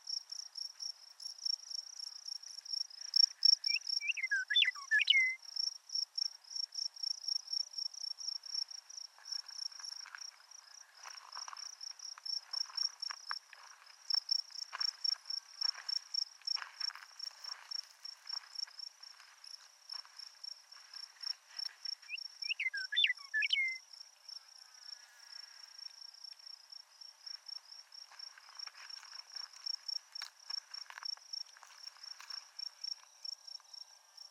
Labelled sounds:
Western Meadowlark (Sturnella neglecta)
- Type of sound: song